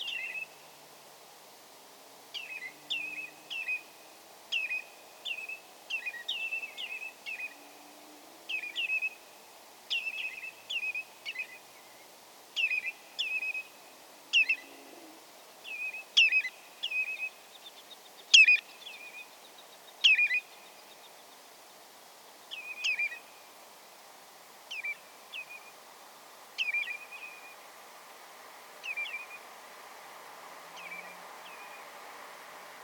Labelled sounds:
Common Redshank (Tringa totanus)